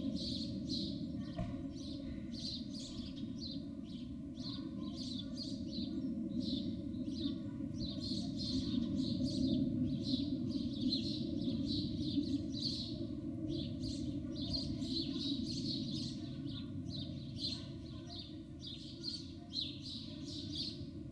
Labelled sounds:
House Sparrow (Passer domesticus)